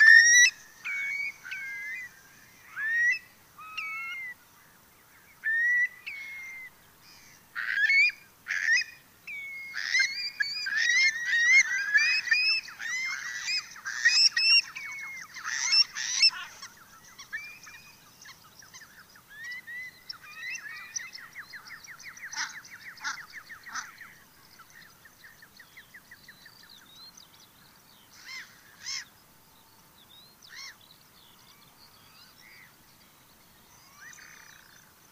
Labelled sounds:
Eurasian Curlew (Numenius arquata)
- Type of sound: nocturnal flight call